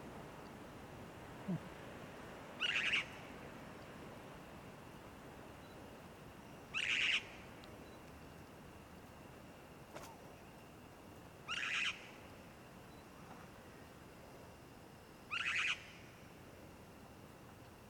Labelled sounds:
White-fronted Amazon (Amazona albifrons)
- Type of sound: call